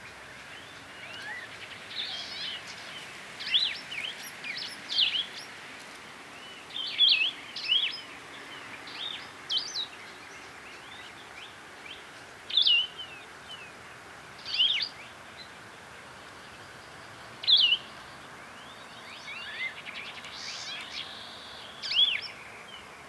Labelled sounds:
Blue-headed Vireo (Vireo solitarius)